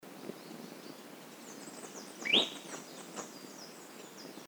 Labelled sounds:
Blue-backed Manakin (Chiroxiphia pareola)
- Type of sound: call
- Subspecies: pareola
- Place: Murici, Alagoas, Brazil
- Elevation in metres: 110
- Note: Single call note